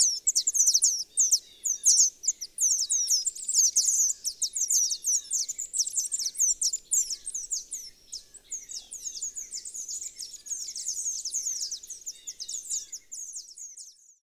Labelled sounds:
Gilt-edged Tanager (Tangara cyanoventris)
- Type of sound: alarm call